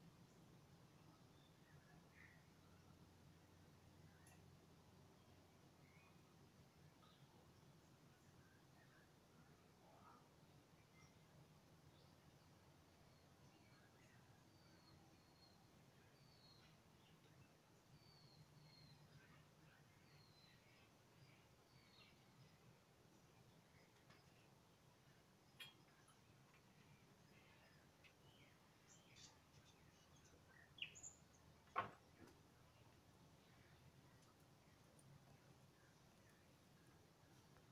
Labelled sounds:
Brown Thornbill (Acanthiza pusilla)
- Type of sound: song